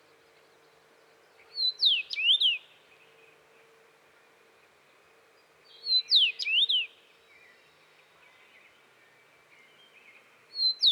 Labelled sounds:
Common Rosefinch (Carpodacus erythrinus)
- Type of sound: song
- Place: Road to Teplie Ozera, Irkutsk Oblast, Russian Federation
- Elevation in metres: 480
- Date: 2019-06-20 05:00